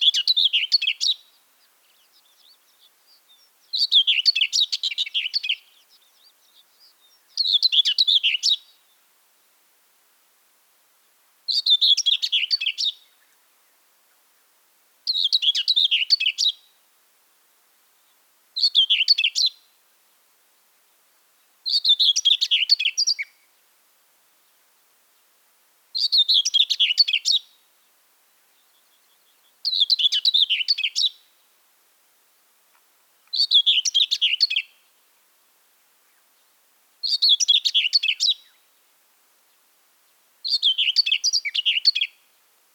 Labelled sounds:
Common Whitethroat (Curruca communis)
- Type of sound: song